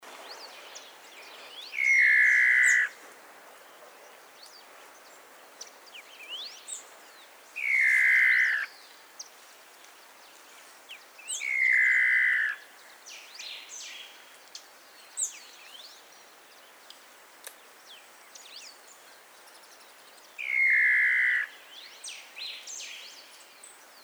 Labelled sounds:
Giant Antshrike (Batara cinerea)
- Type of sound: call
- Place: W of Comarapa, Santa Cruz dept., Bolivia
- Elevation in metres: 2200
- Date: 2014-09-11 06:30
- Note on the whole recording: Growl call in reponse to playback from a female (same as in XC197395 ) of pair in arid deciduous roadside second growth on slope. Perched about 3m up in small Acacia. She raised her head up (bill pointed just shy of vertical) and opened her bill slightly when vocalizing